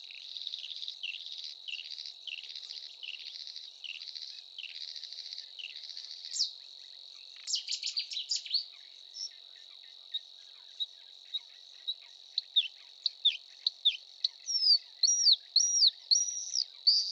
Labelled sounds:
Bluethroat (Luscinia svecica)
- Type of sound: song